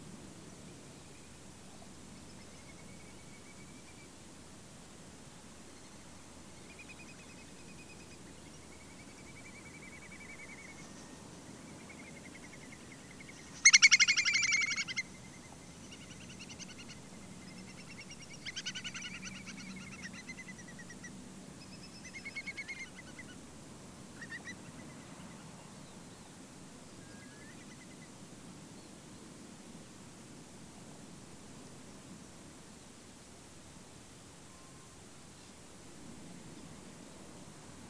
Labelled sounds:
Eurasian Whimbrel (Numenius phaeopus)
- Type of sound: nocturnal flight call
- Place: Coddstown, Wexford, County Wexford, Ireland
- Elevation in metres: 0
- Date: 2022-04-26 00:00